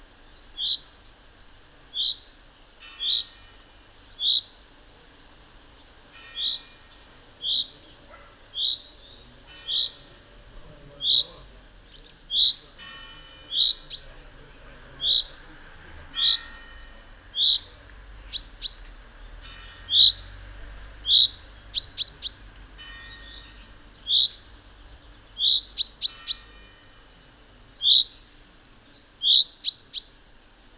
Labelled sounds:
Common Chaffinch (Fringilla coelebs)
- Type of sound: call
- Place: Saint-Bauzille-de-Putois, Hérault, Occitanie, France
- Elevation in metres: 140
- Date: 2019-05-13 20:09